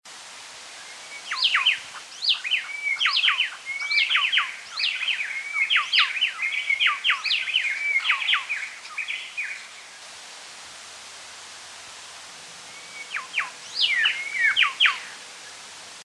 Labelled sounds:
Moustached Wren (Pheugopedius genibarbis)
- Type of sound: duet
- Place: Rio Araguaia, Parque Estadual do Cantão, Pium, Tocantins, Brazil
- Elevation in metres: 170
- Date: 2000-01-25 6:26